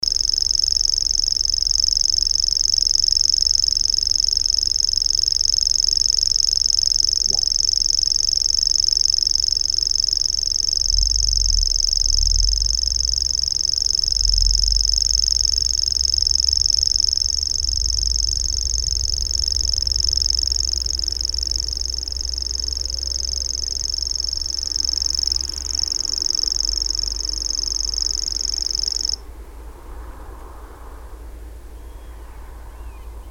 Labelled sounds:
Common Grasshopper Warbler (Locustella naevia)
- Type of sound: song
- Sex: male
- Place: Dervaig, Argyll and Bute, Scotland, United Kingdom
- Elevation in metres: 0
- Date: 2011-05-03 20:40
- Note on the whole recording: Grasshopper warbler singing ... in scrub